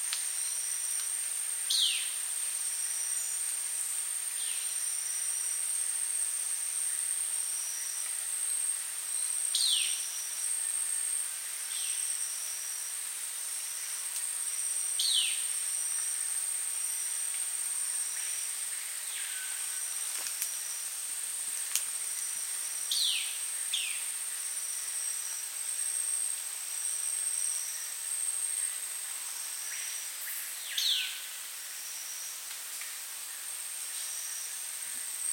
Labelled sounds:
Golden-headed Manakin (Ceratopipra erythrocephala)